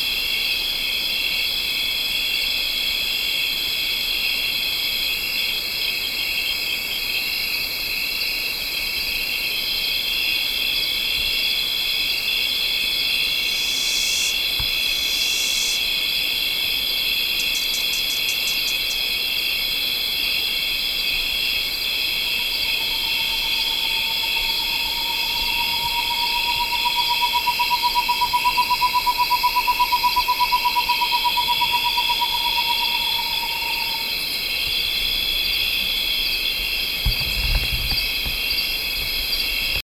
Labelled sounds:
Rufescent Screech Owl (Megascops ingens)
- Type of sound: song